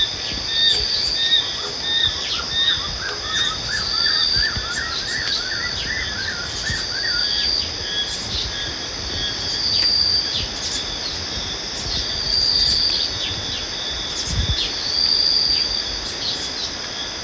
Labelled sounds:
Lyre-tailed Nightjar (Uropsalis lyra)
- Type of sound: song